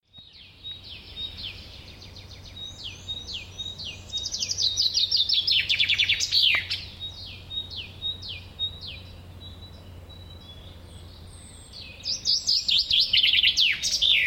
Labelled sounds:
Common Chaffinch (Fringilla coelebs)
- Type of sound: song
- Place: Berlin, Berlin, Germany
- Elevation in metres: 70
- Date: 2013-05-02 00:00